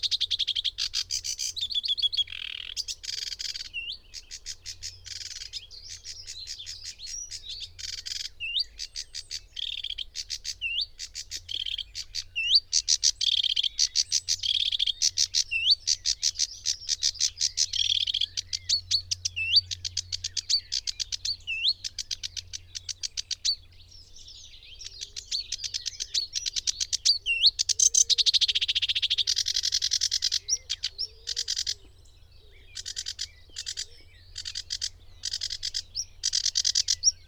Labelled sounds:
Sedge Warbler (Acrocephalus schoenobaenus)
- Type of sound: song
- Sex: male
- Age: adult
- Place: Ryedale District (near Helperthorpe), North Yorkshire, England, United Kingdom
- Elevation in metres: 80
- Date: 2023-05-11 07:23
- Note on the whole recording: Sedge warbler song ... not edited ... background noise